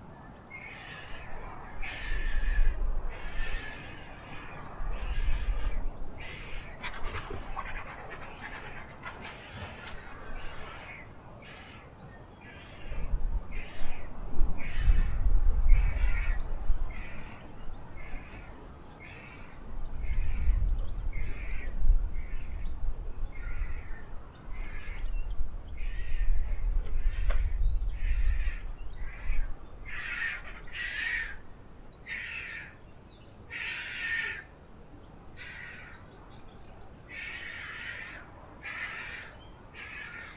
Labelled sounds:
Griffon Vulture (Gyps fulvus)
- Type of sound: call, mating and around breeding colony in courtship period
- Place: Campo de Gibraltar (near Tarifa), Cádiz, Andalucía, Spain
- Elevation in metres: 240
- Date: 2019-12-22 13:00
- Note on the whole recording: recorded in front of a breeding colony during nest building, courtship and mating period